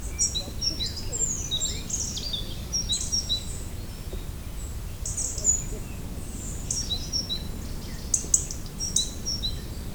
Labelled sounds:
Great Tit (Parus major)
- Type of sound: song
- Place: Vila Nova de Cacela, Vila Real de Santo António, Faro, Portugal
- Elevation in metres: 10
- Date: 2018-10-25 17:10